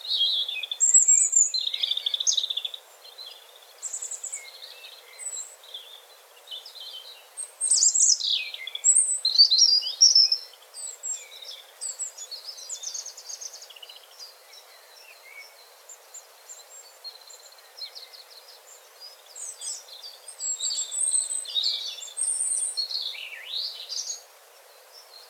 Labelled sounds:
European Robin (Erithacus rubecula)